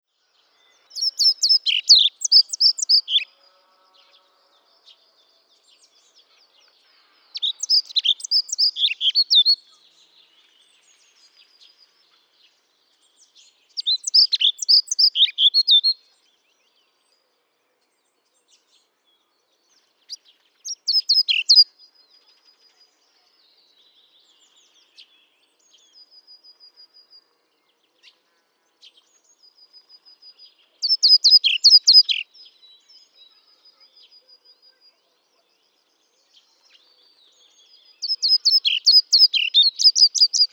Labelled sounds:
European Pied Flycatcher (Ficedula hypoleuca)
- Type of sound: song
- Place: Stora Valsjön, Unden, Västergötland, Sweden
- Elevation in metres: 180
- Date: 2018-05-08 20:07